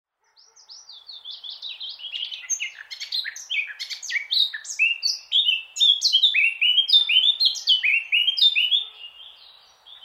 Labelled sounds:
Eurasian Blackcap (Sylvia atricapilla)
- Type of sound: song
- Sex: male
- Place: Gmina Lipowiec Kościelny (near Mlawa), Mława County, Masovian Voivodeship, Poland
- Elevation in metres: 140
- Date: 2014-06-22 03:30
- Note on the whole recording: The first song of dawn. Probably the same bird, same location/territory of XC182132, XC182188, XC182601, XC182602, XC182603 (and fragments of songs: XC182522, XC182523, XC182599, XC182600). Habitat: garden in the suburbs